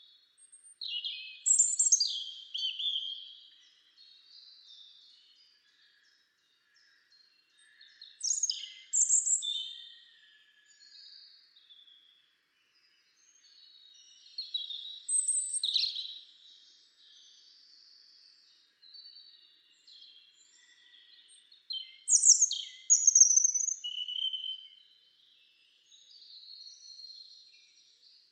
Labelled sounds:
European Robin (Erithacus rubecula)
- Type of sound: song